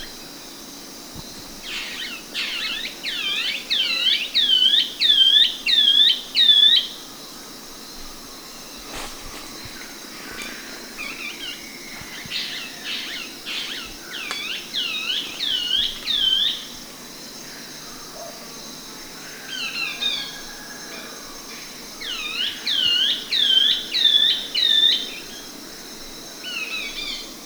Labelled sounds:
Band-tailed Antwren (Myrmotherula urosticta)
- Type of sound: canto